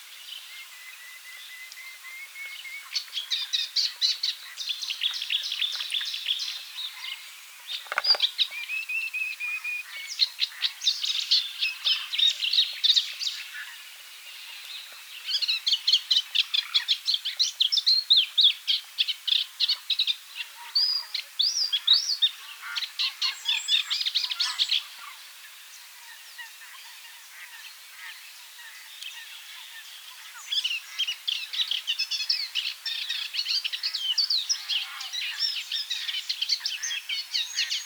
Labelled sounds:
Moustached Warbler (Acrocephalus melanopogon)
- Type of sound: song
- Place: Vauvert, Gard, Occitanie, France
- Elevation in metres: 0
- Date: 2017-02-24 17:00